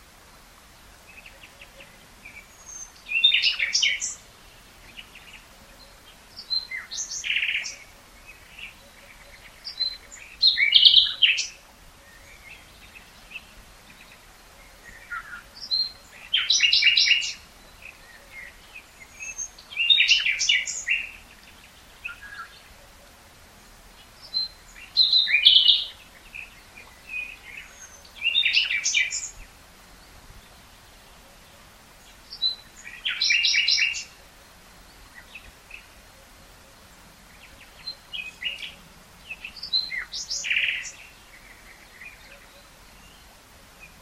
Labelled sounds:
Common Nightingale (Luscinia megarhynchos)
- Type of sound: song